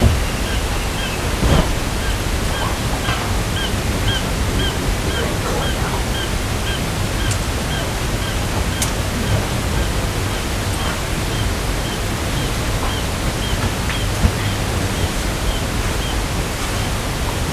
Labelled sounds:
Three-banded Courser (Rhinoptilus cinctus)
- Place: Kashawe Camp, Hwange, Matabeleland North Province, Zimbabwe
- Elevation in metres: 950
- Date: 2022-07-10 06:06
- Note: In the background of an owl recording at dawn. It is metronomic, fading in and out but continuing unchanged in tempo for many minutes. It might be a cricket ... but I just keep hearing it as a bird. The timbre and the envelope (each note rising, peaking, and falling) don't sound at all insectile. So I'm posting it as a bird, but happy to be corrected. Most of the power is up around 3.5 kHz, but there's a fundamental an octave lower. From camp, mesa edge in Hwange